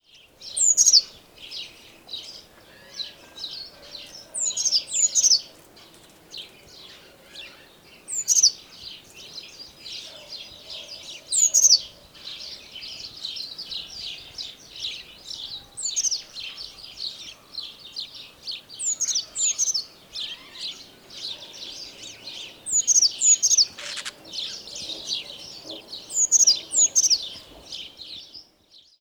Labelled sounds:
African Blue Tit (Cyanistes teneriffae)
- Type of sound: song
- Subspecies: ultramarinus
- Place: Oasis de Midès, Tamerza, Tozeur, Tunisia
- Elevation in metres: 360
- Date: 2016-02-20 08:40